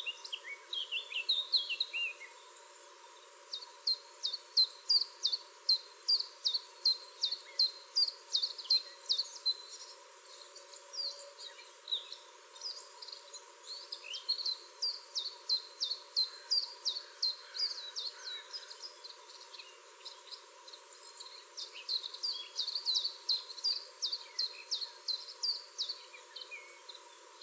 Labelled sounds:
Eurasian Blackcap (Sylvia atricapilla)
- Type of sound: song